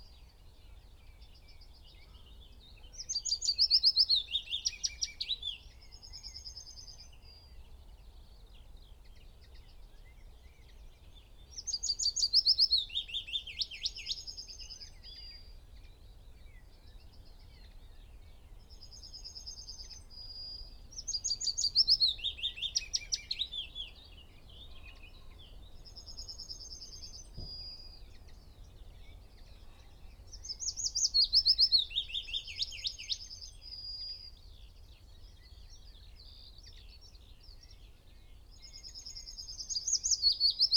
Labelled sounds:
Willow Warbler (Phylloscopus trochilus)
- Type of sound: song